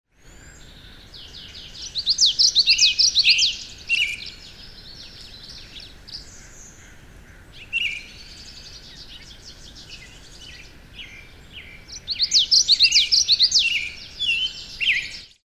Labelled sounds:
Common Yellowthroat (Geothlypis trichas)
- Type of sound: song
- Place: Montlake Fill, King Co., WA, United States
- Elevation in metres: 3
- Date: 2009-05-16 8:52